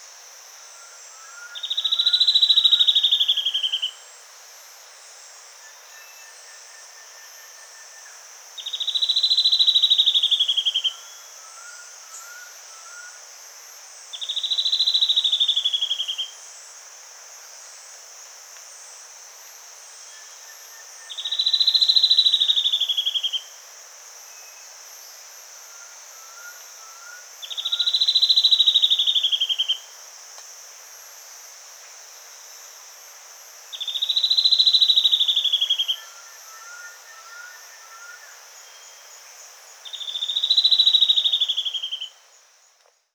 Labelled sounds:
Spot-winged Antbird (Myrmelastes leucostigma)
- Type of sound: song